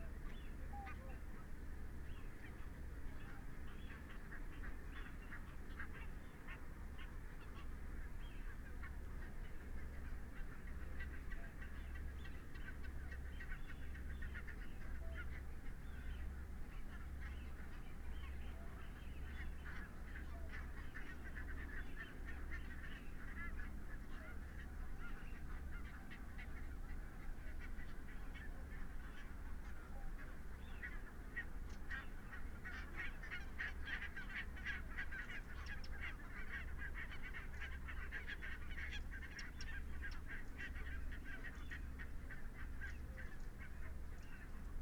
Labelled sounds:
Barnacle Goose (Branta leucopsis)